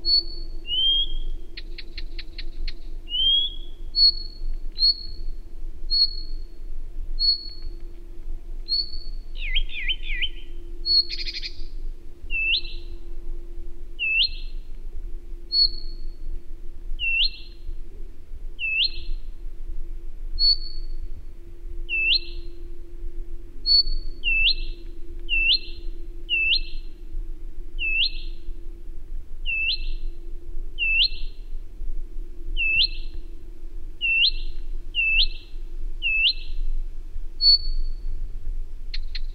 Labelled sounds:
Blyth's Reed Warbler (Acrocephalus dumetorum)
- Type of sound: song